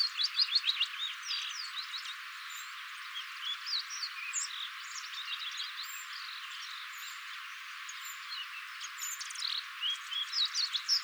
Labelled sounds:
Slate-colored Fox Sparrow (Passerella schistacea)
- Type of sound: song